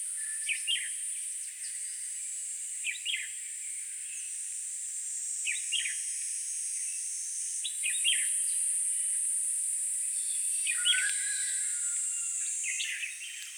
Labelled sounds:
Red-whiskered Bulbul (Pycnonotus jocosus)
- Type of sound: song
- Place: Diglipur_Seven_Families_small_village_north_Andaman_India, India
- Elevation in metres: 6
- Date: 2022-03-16 07:55